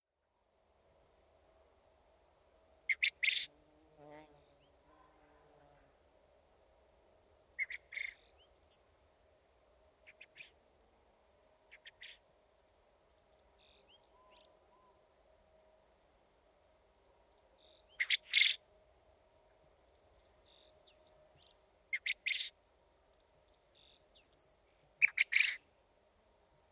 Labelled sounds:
Japanese Quail (Coturnix japonica)
- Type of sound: song
- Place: Muraviovka Park, Russian Federation
- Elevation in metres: 120
- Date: 2016-05-23 17:41